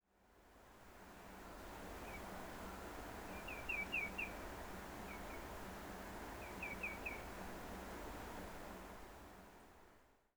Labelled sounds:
Common Greenshank (Tringa nebularia)
- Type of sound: call, flight call, nocturnal flight call
- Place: Tianlin Community, Shanghai, China
- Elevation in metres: 10
- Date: 2023-05-14 00:13